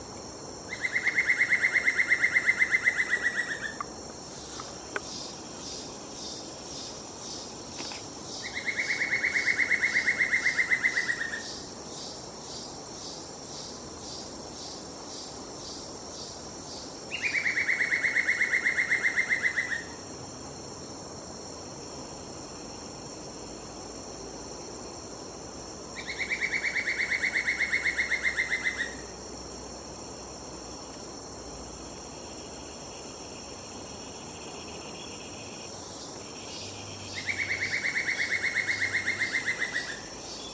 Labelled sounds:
Black-banded Woodcreeper (Dendrocolaptes picumnus)
- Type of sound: song
- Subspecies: validus
- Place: Vda/ Zarzal, Mocoa, Putumayo, Colombia
- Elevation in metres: 800
- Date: 2016-01-27 17:00